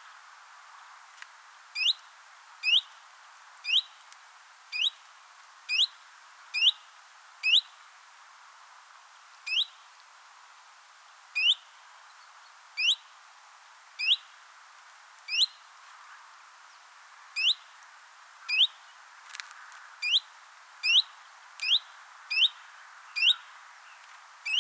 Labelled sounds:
Common Chiffchaff (Phylloscopus collybita)
- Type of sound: call